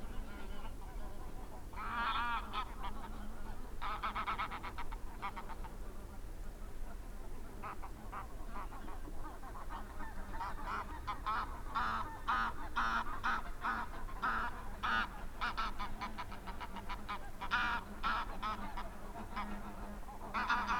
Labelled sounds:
Greylag Goose (Anser anser)
- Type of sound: call